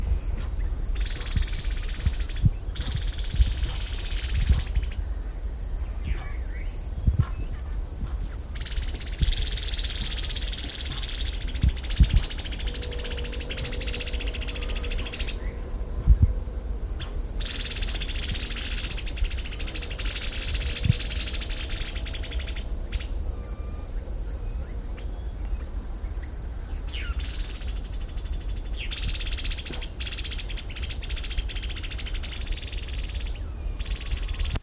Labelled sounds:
Rufous-headed Parrotbill (Psittiparus bakeri)
- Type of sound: call
- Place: (Tam Dao), Vietnam
- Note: Previously published on AVoCet as AV5388. Certainty: 100%. ID determined by: not specifically indicated; recordist normally sees birds recorded and indicates if any question. GPS: xeno-canto. Habitat: in grass and bamboo, hardly any trees in the vicinity. the explosive trills and single nasal calls and probably nearly all the calls on this cut Recorded October 14-19, 1997